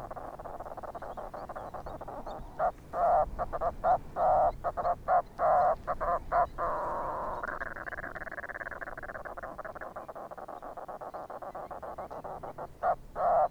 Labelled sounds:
Slender-billed Prion (Pachyptila belcheri)
- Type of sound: song